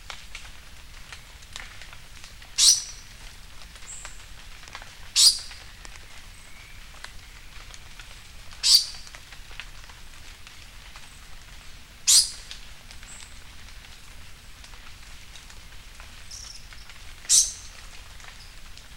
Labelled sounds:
Black-cheeked Gnateater (Conopophaga melanops)
- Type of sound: call